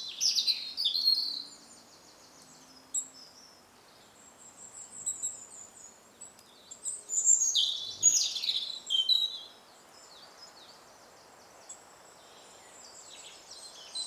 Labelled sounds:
European Robin (Erithacus rubecula)
- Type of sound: song